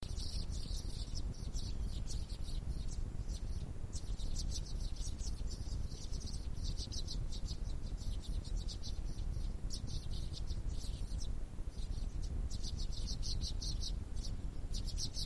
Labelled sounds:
Pied Kingfisher (Ceryle rudis)
- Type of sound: call, song
- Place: Lake Victoria Serena Resort, Kyadondo, Mpigi, Central Region, Uganda
- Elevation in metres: 1200
- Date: 2014-06-17 10:00
- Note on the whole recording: Flock of 20 Pied kingfishers. Nesting holes in embankment